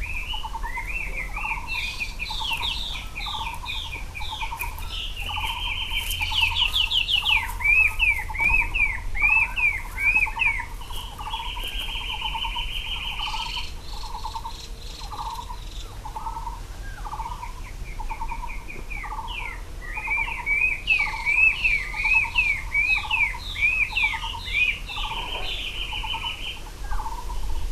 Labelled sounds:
Taiwan Hwamei (Garrulax taewanus)
- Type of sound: song